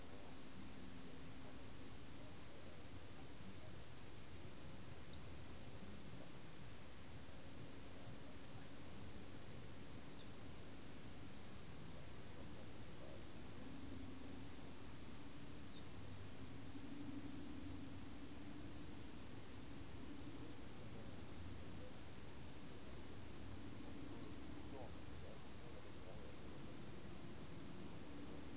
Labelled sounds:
Ortolan Bunting (Emberiza hortulana)
- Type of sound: nocturnal flight call
- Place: Arrondissement de la Rochelle (near Saint-Xandre), Charente-Maritime, Nouvelle-Aquitaine, France
- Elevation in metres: 20
- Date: 2023-09-03 02:58